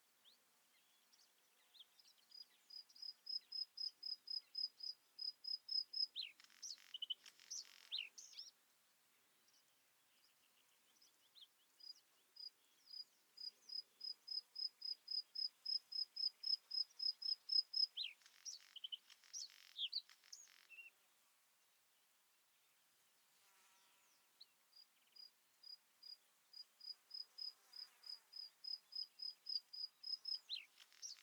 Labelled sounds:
Bluethroat (Luscinia svecica)
- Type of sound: song